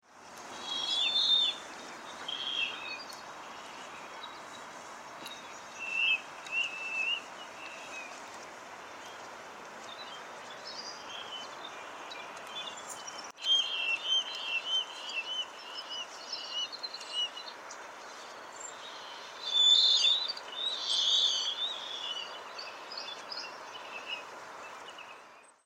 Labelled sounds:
Water Rail (Rallus aquaticus)
- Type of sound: call
- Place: Estuário do Âncora, Caminha, Viana do Castelo, Portugal
- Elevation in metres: 0
- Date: 2024-02-03 18:34